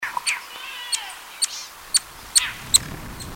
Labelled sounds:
Long-billed Starthroat (Heliomaster longirostris)
- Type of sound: call
- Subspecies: albicrissa
- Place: Suyo, Piura, Peru
- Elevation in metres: 700
- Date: 2003-09-06 15:50